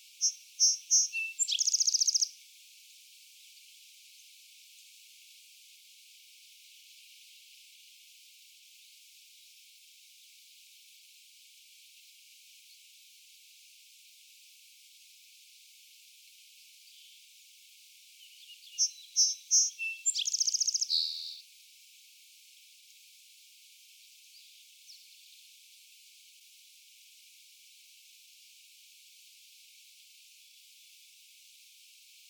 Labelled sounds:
Song Sparrow (Melospiza melodia)
- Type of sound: song